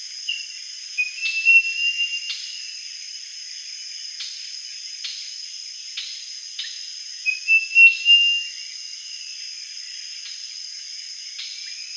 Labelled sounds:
Scaly-breasted Illadopsis (Illadopsis albipectus)
- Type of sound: song